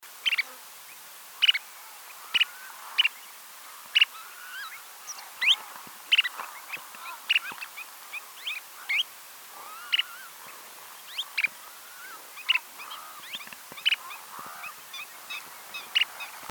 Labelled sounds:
Kentish Plover (Charadrius alexandrinus)
- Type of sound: flight call
- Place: Bayankhongor, Mongolia
- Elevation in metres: 1300
- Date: 2018-06-14 09:19